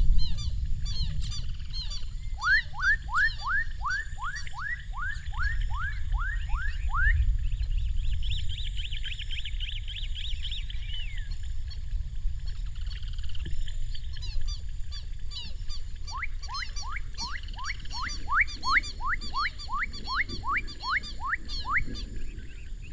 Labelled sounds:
Black-capped Donacobius (Donacobius atricapilla)